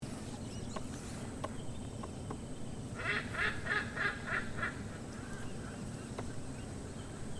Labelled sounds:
Black-and-white-casqued Hornbill (Bycanistes subcylindricus)
- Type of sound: song
- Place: Mbam et Djerem National Park, Sanaga river, near to the WCS research station for Chimpanzee studies, Cameroon
- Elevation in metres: 700
- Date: 2019-03-04 16:00
- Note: Same pair as XC465338 but 10 minutes later